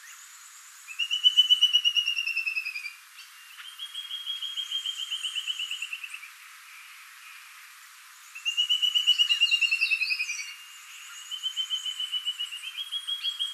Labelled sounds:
Rufous-backed Antvireo (Dysithamnus xanthopterus)
- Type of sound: song
- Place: Itatiaia National Park - Agulhas Negras road, Brazil
- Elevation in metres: 1600
- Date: 2016-08-30 08:15